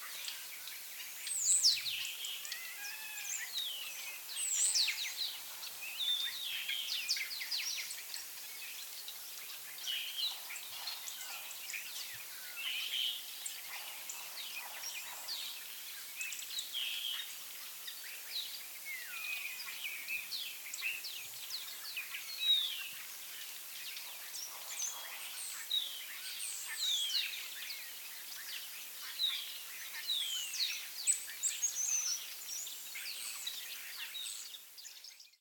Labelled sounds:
Spotless Starling (Sturnus unicolor)